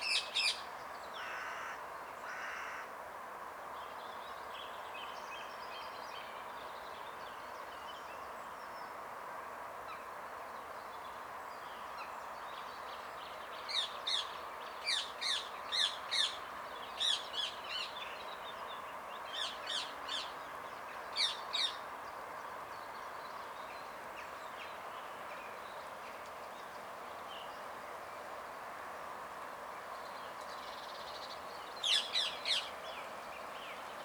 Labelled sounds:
Rose-ringed Parakeet (Psittacula krameri)